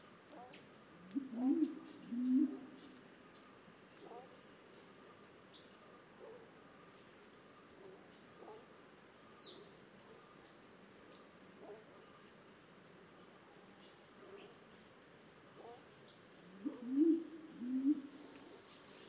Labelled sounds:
Mountain Imperial Pigeon (Ducula badia)
- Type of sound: song
- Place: Khao Yai National Park, Thailand
- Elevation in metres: 700
- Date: 2015-02-12 16:00